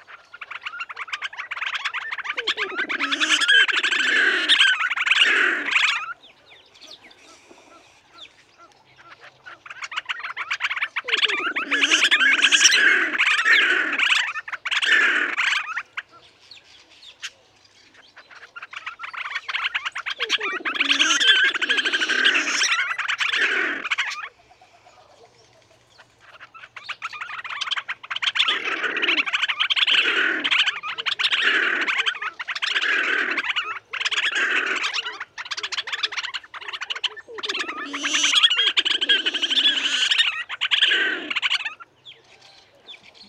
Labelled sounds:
Black Crake (Zapornia flavirostra)
- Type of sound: call